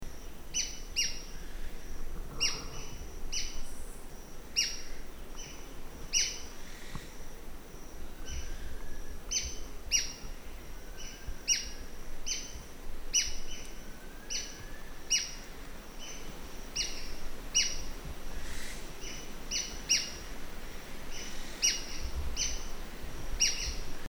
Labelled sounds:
White-crested Spadebill (Platyrinchus platyrhynchos)
- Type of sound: call
- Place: Comodoro, State of Mato Grosso, Brazil
- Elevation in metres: 550
- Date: 2019-03-13 16:30